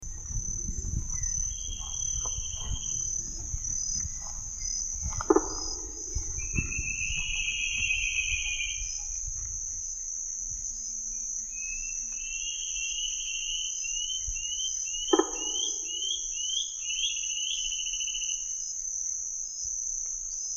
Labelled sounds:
Red-necked Woodpecker (Campephilus rubricollis)
- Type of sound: drumming
- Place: Fazenda Fartura, Municipio de Santana do Araguaia, Pará, Brazil
- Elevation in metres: 210
- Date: 2008-05-06 10:15